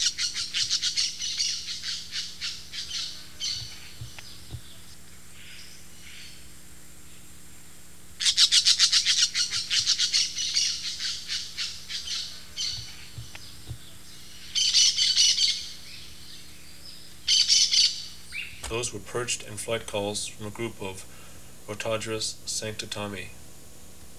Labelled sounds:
Tui Parakeet (Brotogeris sanctithomae)
- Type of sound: call